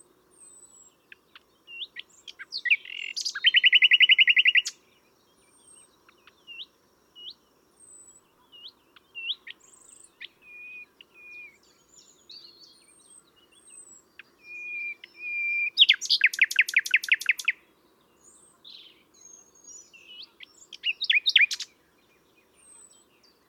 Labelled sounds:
Common Nightingale (Luscinia megarhynchos)
- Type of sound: song